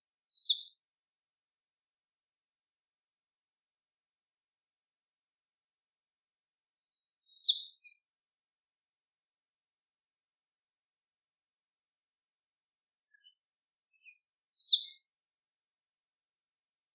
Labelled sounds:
Townsend's Warbler (Setophaga townsendi)
- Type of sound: song